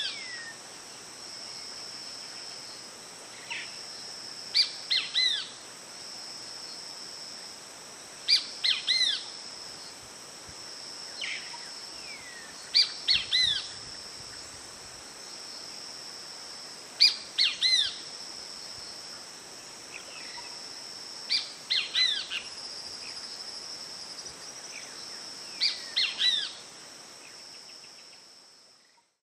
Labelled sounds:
Great Kiskadee (Pitangus sulphuratus)
- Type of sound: call